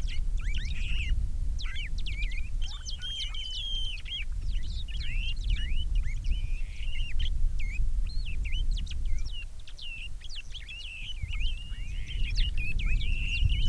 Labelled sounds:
Yellow-rumped Marshbird (Pseudoleistes guirahuro)
- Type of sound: song